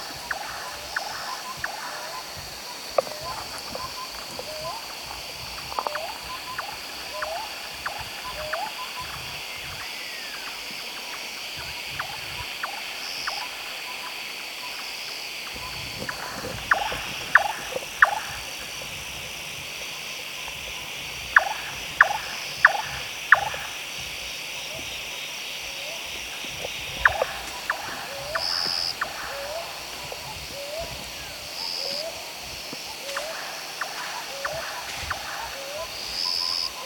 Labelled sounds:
Brown Hawk-Owl (Ninox scutulata)
- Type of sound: call